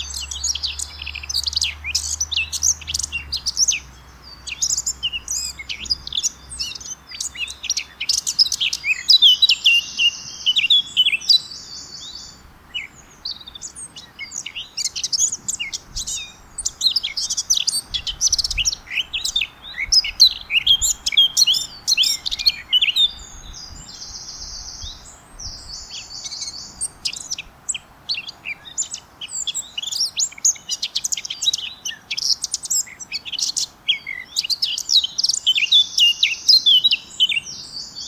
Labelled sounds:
Eurasian Blackcap (Sylvia atricapilla)
- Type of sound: song